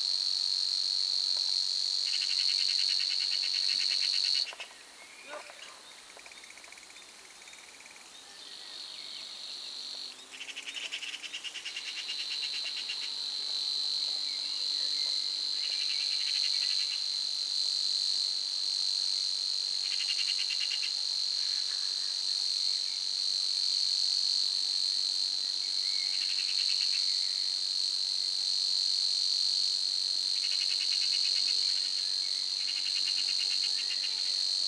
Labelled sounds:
Savi's Warbler (Locustella luscinioides)